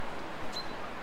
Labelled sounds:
Common Chaffinch (Fringilla coelebs)
- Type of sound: call
- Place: Val d'Aran (near Garós), Lleida, Catalonia, Spain
- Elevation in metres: 1200
- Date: 2022-08-24 10:00